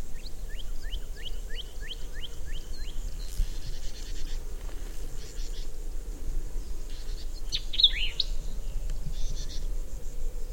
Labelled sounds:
White-eyed Vireo (Vireo griseus)
- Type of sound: song